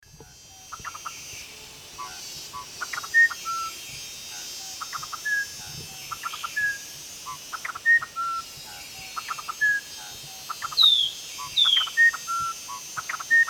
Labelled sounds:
Song Wren (Cyphorhinus phaeocephalus)
- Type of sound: song
- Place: Pipeline Road, Panama
- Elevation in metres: 70
- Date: 2012-02-22